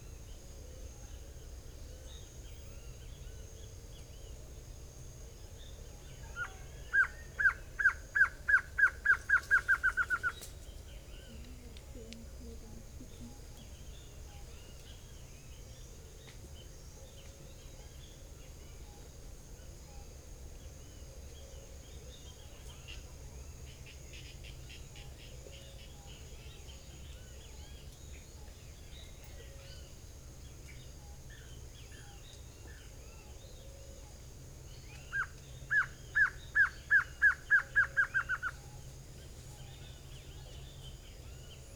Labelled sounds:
Glossy Antshrike (Sakesphorus luctuosus)
- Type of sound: song